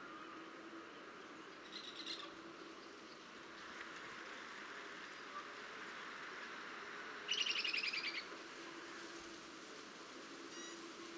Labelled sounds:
Spectacled Weaver (Ploceus ocularis)
- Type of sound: call